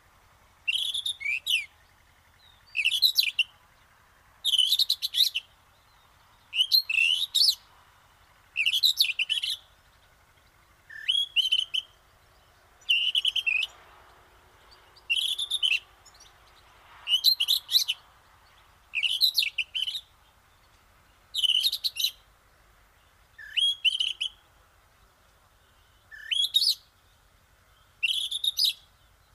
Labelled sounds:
Rufous-tailed Scrub Robin (Cercotrichas galactotes)
- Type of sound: song